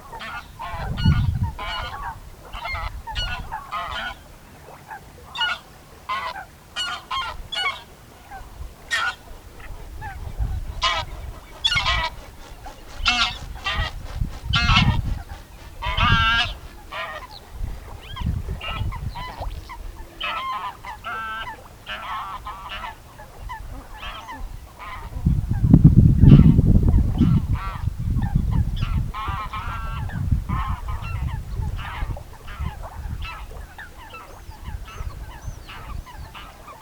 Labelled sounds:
Greylag Goose (Anser anser)
- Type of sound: flight call